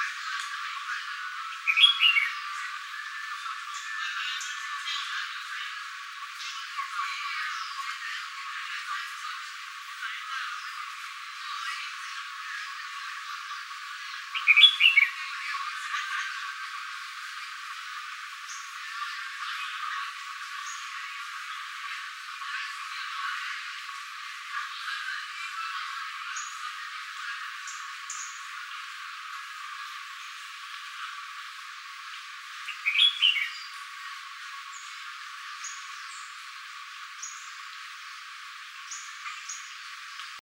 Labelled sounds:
Red-whiskered Bulbul (Pycnonotus jocosus)
- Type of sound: song